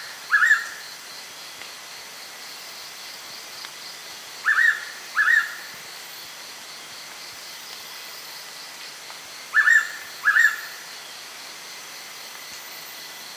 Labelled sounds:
Blue-winged Pitta (Pitta moluccensis)
- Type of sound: song